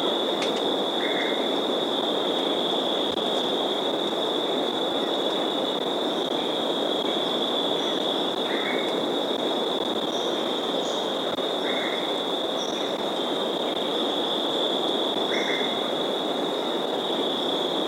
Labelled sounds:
Schwartz's Antthrush (Chamaeza turdina)